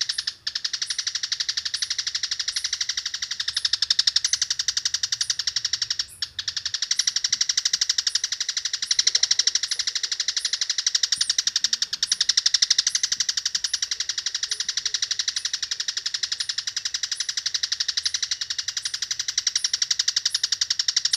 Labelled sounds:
Flammulated Treehunter (Thripadectes flammulatus)
- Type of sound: call